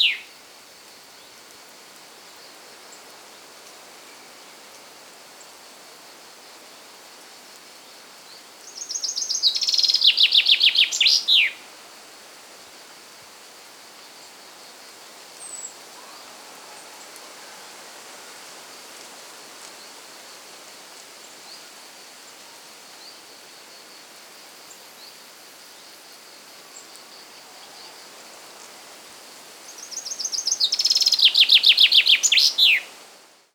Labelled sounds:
Common Chaffinch (Fringilla coelebs)
- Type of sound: song